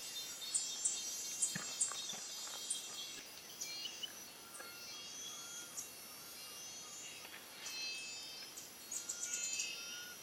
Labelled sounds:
Blue-necked Tanager (Stilpnia cyanicollis)
- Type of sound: call, song
- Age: adult
- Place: Santa Carmem, Mato Grosso, Rio Azul, Brazil
- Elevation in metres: 320
- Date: 2022-09-23 16:39
- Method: in the hand